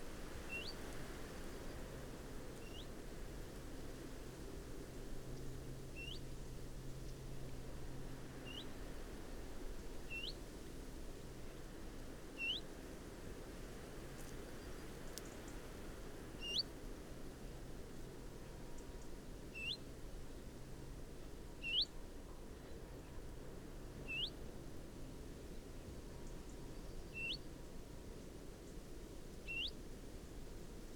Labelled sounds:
Willow Warbler (Phylloscopus trochilus)
- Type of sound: call